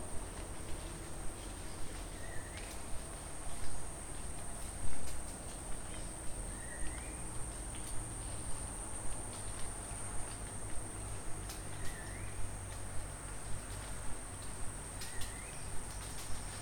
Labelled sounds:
Clay-colored Thrush (Turdus grayi)
- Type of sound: call